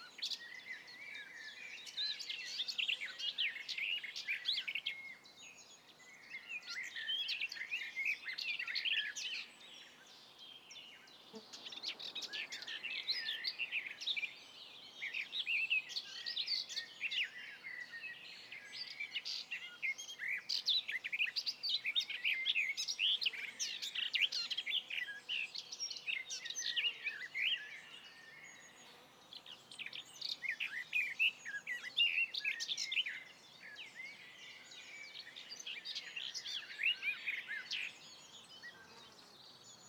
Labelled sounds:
Garden Warbler (Sylvia borin)
- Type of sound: song